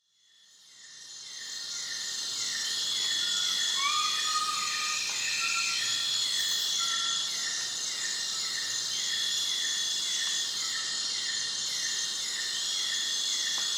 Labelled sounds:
Buffy Fish Owl (Ketupa ketupu)
- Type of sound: call
- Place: Taman Negara, Sungai Relau, Merapoh, Pahang, Malaysia
- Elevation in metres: 180
- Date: 2014-03-04 19:30
- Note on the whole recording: Single note, plaintive whistle. Many insects in background